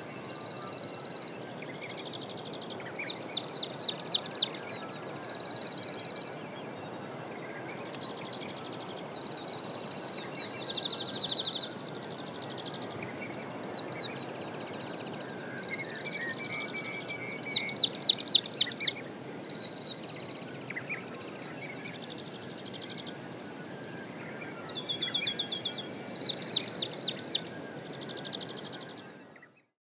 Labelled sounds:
Crimson Chat (Epthianura tricolor)
- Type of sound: song